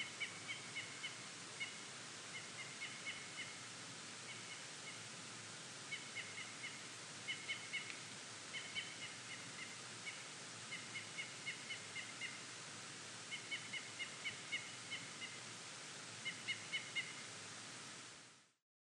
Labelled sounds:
Red Crossbill (Loxia curvirostra)
- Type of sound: excitement call